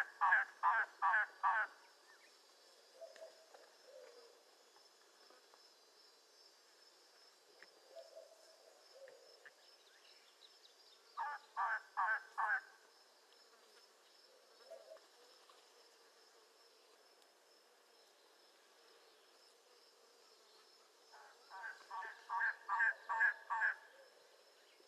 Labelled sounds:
Elegant Trogon (Trogon elegans)
- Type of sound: song